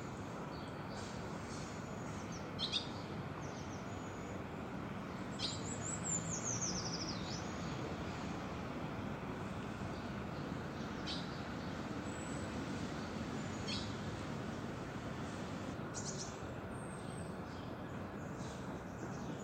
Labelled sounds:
Eurasian Treecreeper (Certhia familiaris)
- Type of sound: song